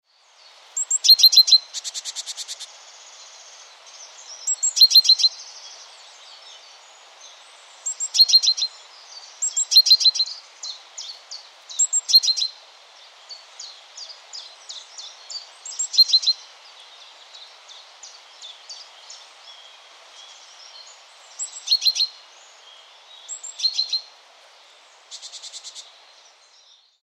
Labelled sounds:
Great Tit (Parus major)
- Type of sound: alarm call, song
- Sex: male
- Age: adult
- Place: Sisalde, Ames, A Coruña, Galicia, Spain
- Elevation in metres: 30
- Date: 2023-02-02 16:30